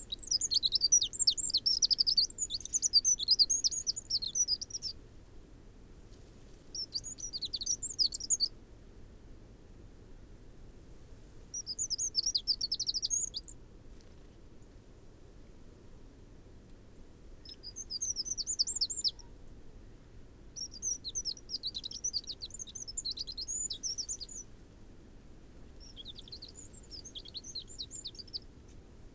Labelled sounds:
Eurasian Wren (Troglodytes troglodytes)